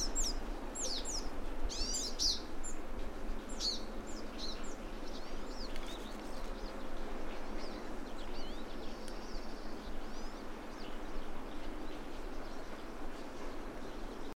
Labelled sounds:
Pine Siskin (Spinus pinus)